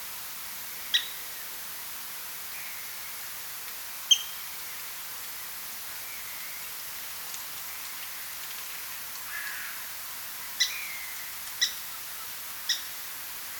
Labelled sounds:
Water Rail (Rallus aquaticus)
- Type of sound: call